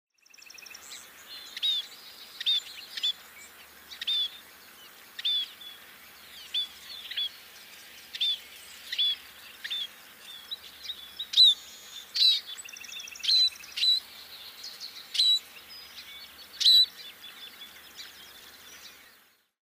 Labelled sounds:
Scaly-breasted Munia (Lonchura punctulata)
- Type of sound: call
- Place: Lake Murray, San Diego County, California, United States
- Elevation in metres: 170
- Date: 2015-05-03 07:55
- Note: there were five in small tree, mostly juveniles but at least one adult, not sure which called